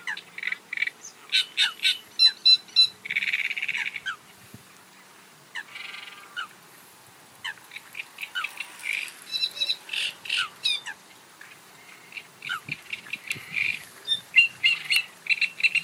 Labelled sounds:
Great Reed Warbler (Acrocephalus arundinaceus)
- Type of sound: song